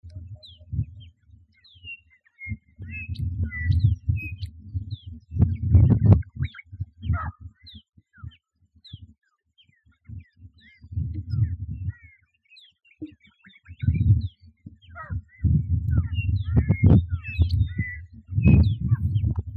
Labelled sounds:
Chinspot Batis (Batis molitor)
- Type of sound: song
- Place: Liwonde, Machinga, Southern Region, Malawi
- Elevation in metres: 480
- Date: 2012-12-12 06:00